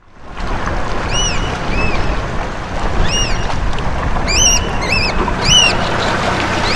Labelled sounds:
American Oystercatcher (Haematopus palliatus)
- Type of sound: call
- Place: Isla Coiba, Panama
- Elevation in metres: 0